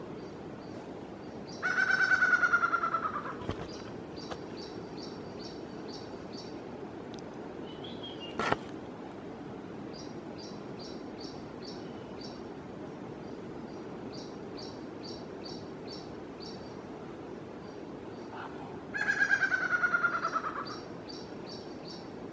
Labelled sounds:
Laughing Falcon (Herpetotheres cachinnans)
- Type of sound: song
- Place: V/Campucana Mocoa, Putumayo, Colombia
- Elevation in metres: 1100
- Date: 2016-01-19 13:00